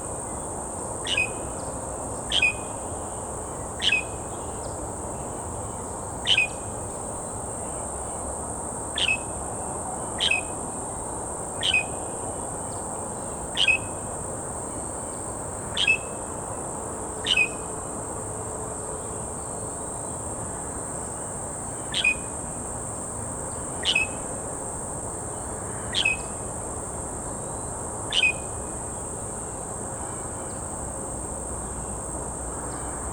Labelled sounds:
Loggerhead Shrike (Lanius ludovicianus)
- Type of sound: song